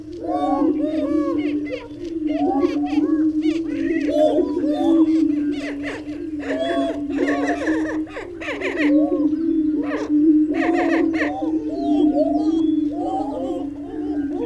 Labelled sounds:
Greater Prairie Chicken (Tympanuchus cupido)
- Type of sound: call, lek calls
- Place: Flaig Farm, Portage County, Wisconsin, United States
- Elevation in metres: 347
- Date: 2011-04-12 06:30